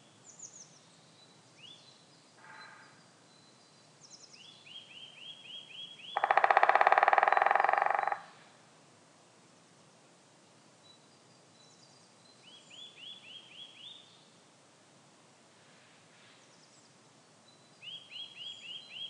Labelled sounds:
White-backed Woodpecker (Dendrocopos leucotos)
- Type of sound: drumming